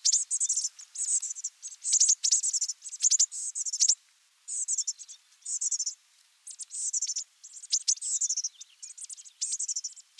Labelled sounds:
American Bushtit (Psaltriparus minimus)
- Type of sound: call